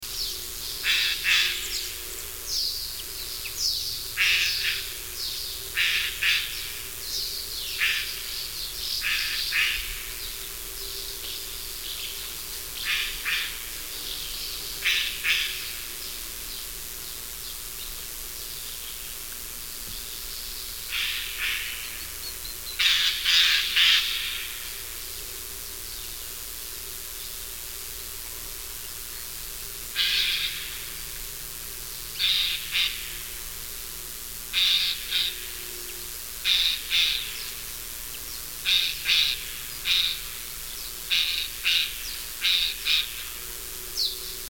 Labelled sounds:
Eurasian Jay (Garrulus glandarius)
- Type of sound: call
- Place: Takenetorp, Högboda, Värmland, Sweden
- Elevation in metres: 20
- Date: 2001-07-31 20:30